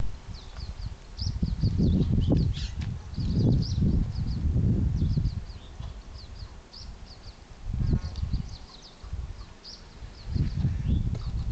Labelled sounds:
Ankober Serin (Crithagra ankoberensis)
- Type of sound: call
- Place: Lemi area, North Shewa, Amhara, Ethiopia
- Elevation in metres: 2500
- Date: 2013-02-03 08:30
- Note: Group of 3 birds in a slope, drinking water